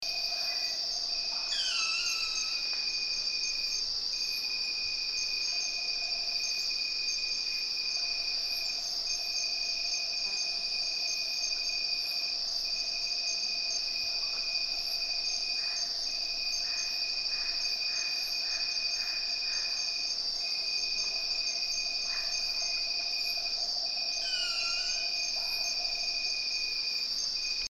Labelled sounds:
Fearful Owl (Asio solomonensis)
- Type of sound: begging call
- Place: Isabel Island - 500m sw of Tiratonga village, Solomon Islands
- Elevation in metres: 550
- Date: 2015-09-22 18:37
- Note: The immature was able to fly and calling before dark and also around dawn. It was not far from the nest from where it fledged